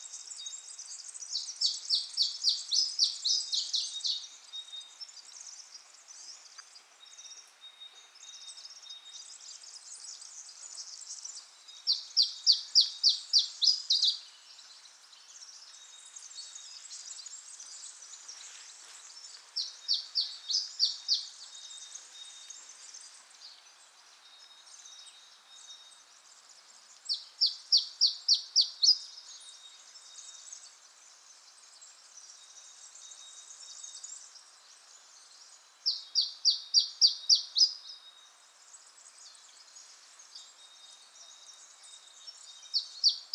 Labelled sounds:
Iberian Chiffchaff (Phylloscopus ibericus)
- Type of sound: song